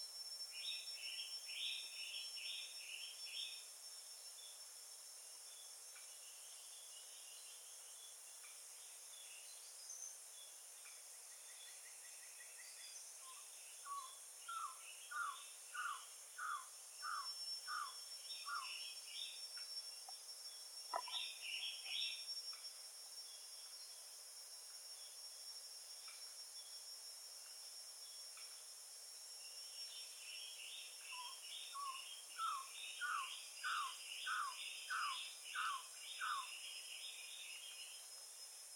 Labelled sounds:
Red-naped Trogon (Harpactes kasumba)
- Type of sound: song